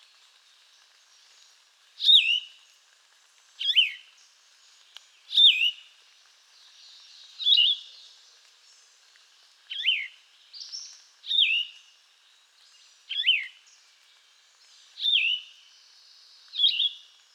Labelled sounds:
Yellow-throated Vireo (Vireo flavifrons)
- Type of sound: song